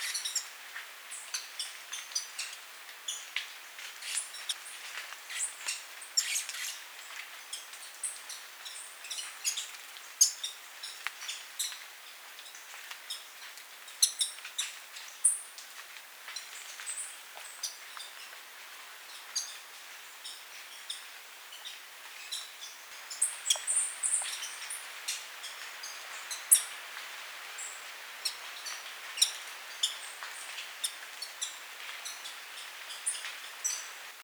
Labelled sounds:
Common Bush Tanager (Chlorospingus flavopectus)
- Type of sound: call